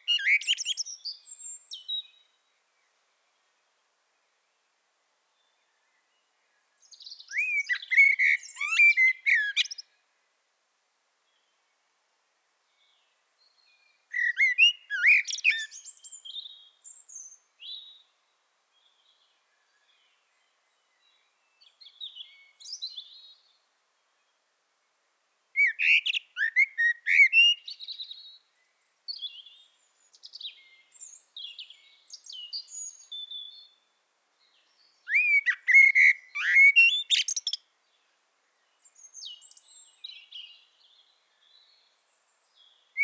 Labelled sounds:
Common Blackbird (Turdus merula)
- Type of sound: song